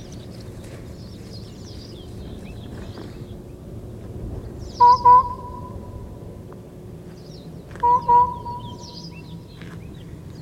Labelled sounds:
Northern Raven (Corvus corax)